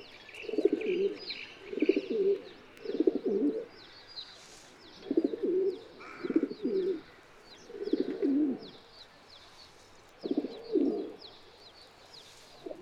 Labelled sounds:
Rock Dove (Columba livia)
- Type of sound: song